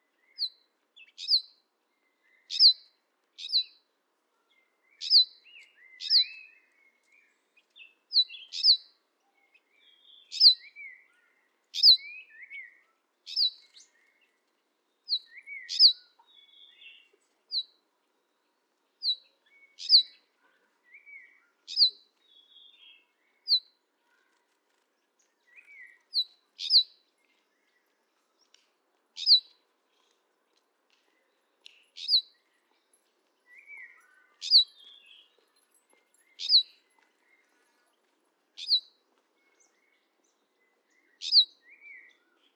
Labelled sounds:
Grey Bush Chat (Saxicola ferreus)
- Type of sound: call
- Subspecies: haringtoni
- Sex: male
- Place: Laifengshan National Forest Park, Tengchong, Yunnan, China
- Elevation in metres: 1600
- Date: 2014-03-08 09:30
- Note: Edge of mixed woodland. Normalised, NR, 6dB HP at 1500Hz